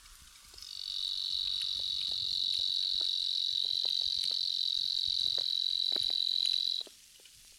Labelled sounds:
Savi's Warbler (Locustella luscinioides)
- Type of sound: song
- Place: Illmitz, Neusiedl am See District, Burgenland, Austria
- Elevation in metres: 120
- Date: 2023-03-30 18:30